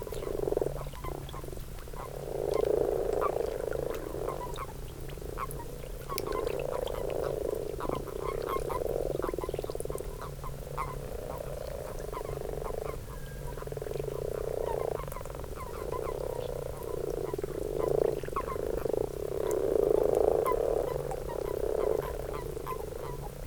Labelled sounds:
Common Frog (Rana temporaria)
- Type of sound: advertisement call